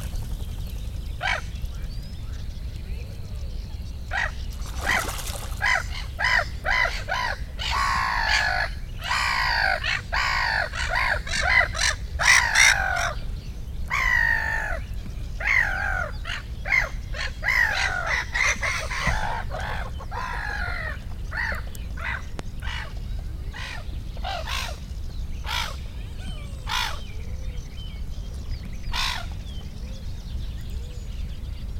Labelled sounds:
Black-headed Gull (Chroicocephalus ridibundus)
- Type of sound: call